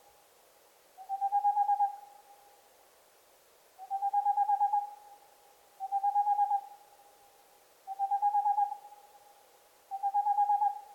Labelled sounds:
Boreal Owl (Aegolius funereus)
- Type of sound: song